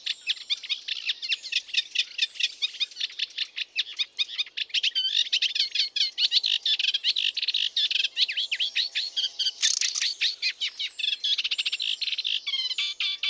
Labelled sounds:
Eurasian Reed Warbler (Acrocephalus scirpaceus)
- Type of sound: song